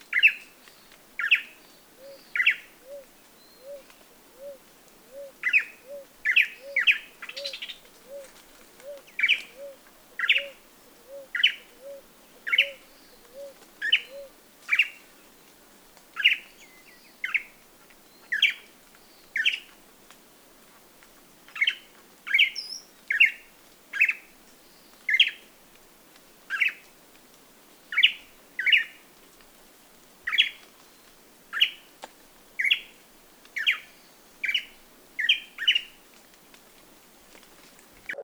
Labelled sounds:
Long-billed Wren (Cantorchilus longirostris)
- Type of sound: call